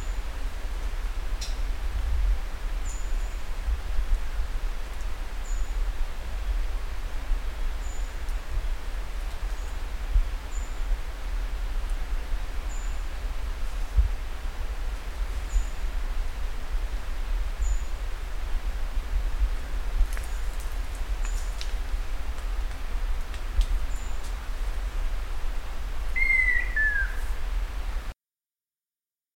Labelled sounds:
Long-tailed Manakin (Chiroxiphia linearis)
- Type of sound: call